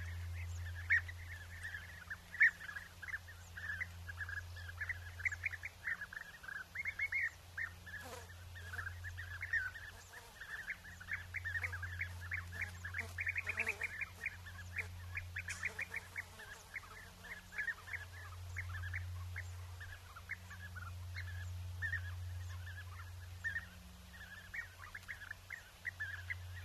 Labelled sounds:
European Bee-eater (Merops apiaster)